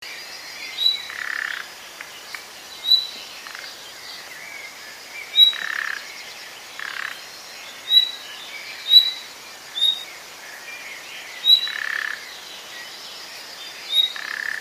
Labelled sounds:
Common Nightingale (Luscinia megarhynchos)
- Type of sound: call
- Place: Karsibór, Western Pomerania, Poland
- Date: 2012-06-14 3:31
- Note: the same bird as XC103770